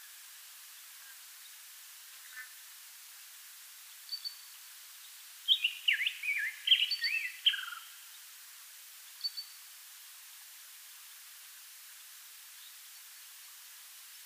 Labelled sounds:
Black-headed Grosbeak (Pheucticus melanocephalus)
- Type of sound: song